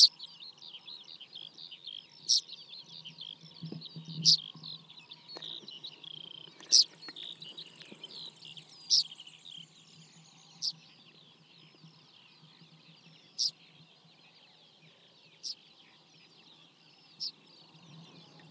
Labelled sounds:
Blyth's Pipit (Anthus godlewskii)
- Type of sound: alarm call